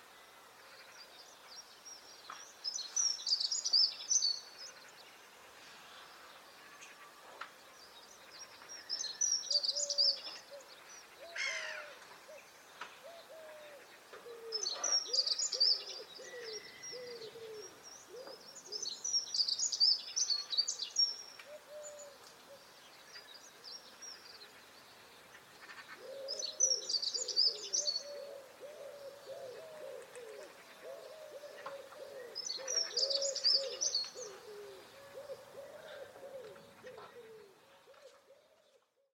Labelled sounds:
Dunnock (Prunella modularis)
- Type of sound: song